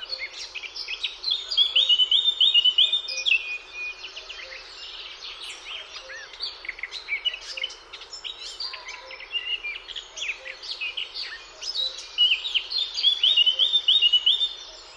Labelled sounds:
Eurasian Blackcap (Sylvia atricapilla)
- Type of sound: song